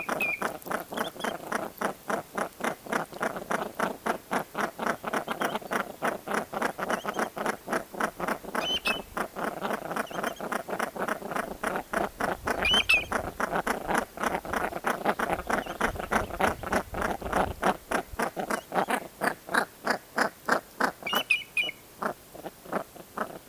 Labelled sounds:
Red-breasted Merganser (Mergus serrator)
- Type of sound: call
- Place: Robertsfors Ö, Robertsfors Municipality, Västerbottens län, Sweden
- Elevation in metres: 0
- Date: 2021-07-08 03:30
- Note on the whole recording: Passive recording with Audiomoth 1.0